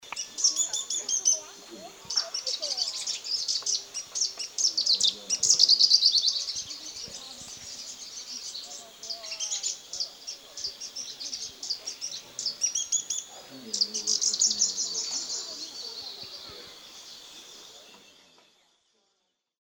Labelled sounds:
Grey-breasted Prinia (Prinia hodgsonii)
- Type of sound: call
- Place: Baihualing, Gaoligong Shan, Yunnan, China
- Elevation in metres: 1700
- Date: 2008-05-22 13:00
- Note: Some light filtering applied to mitigate background noise